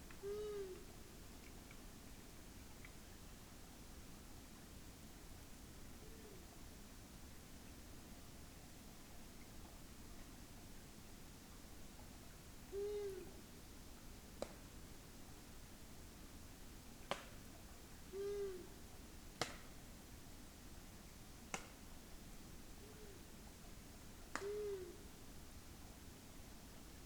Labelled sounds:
Long-eared Owl (Asio otus)